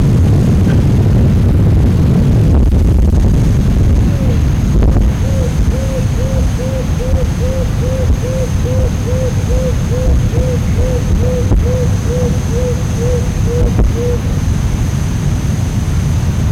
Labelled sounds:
Purple-capped Fruit Dove (Ptilinopus ponapensis)
- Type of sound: song
- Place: The Village Eco-Lodge, Pohnpei, Federated States of Micronesia, Micronesia
- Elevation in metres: 30